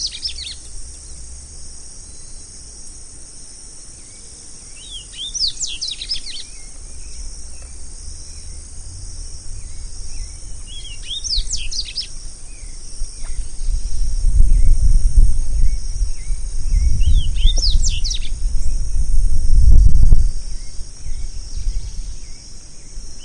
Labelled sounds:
Double-collared Seedeater (Sporophila caerulescens)
- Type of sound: song